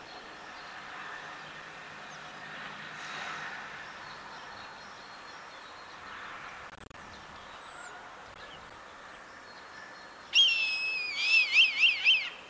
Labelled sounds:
Red Kite (Milvus milvus)
- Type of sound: song